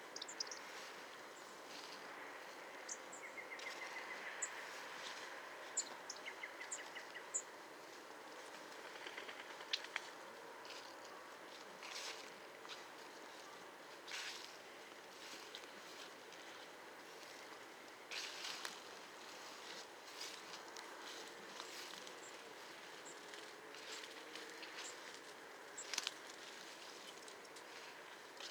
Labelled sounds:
Yellowhammer (Emberiza citrinella)